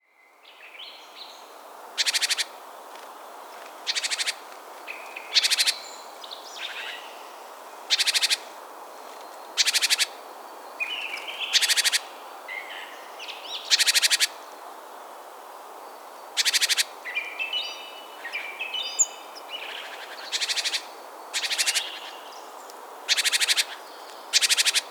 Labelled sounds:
Great Tit (Parus major)
- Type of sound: alarm call
- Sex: female, male
- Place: Mustavuori, Helsinki, Uusimaa, Finland
- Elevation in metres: 20
- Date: 2021-04-04 07:20
- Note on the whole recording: A pair of Great Tits alarming